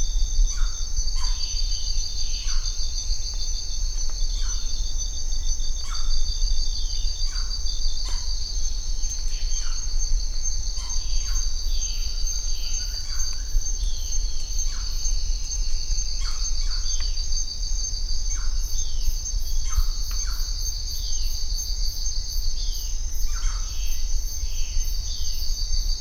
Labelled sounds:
Stresemann's Bristlefront (Merulaxis stresemanni)
- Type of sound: call